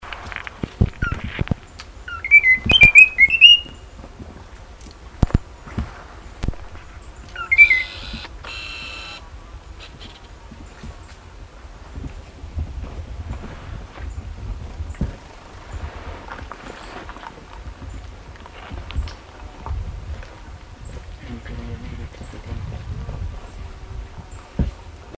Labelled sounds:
Munchique Wood Wren (Henicorhina negreti)
- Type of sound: song
- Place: Parque Natural Tatama, Colombia
- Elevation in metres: 2400
- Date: 2013-03-26 09:30